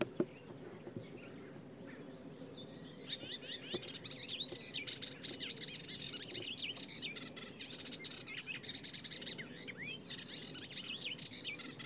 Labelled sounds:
Melodious Warbler (Hippolais polyglotta)
- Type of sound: song
- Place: Wannegem-Lede, Oost-Vlaanderen, Vlaanderen, Belgium
- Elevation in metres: 40
- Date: 2017-06-11 09:00